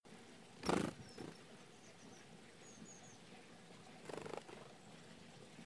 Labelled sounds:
Great Spotted Woodpecker (Dendrocopos major)
- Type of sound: non-vocal, wingbeats
- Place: Underhill Farm, Peak National Park, Staffordshire, England, United Kingdom
- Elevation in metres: 340
- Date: 2017-12-20 10:30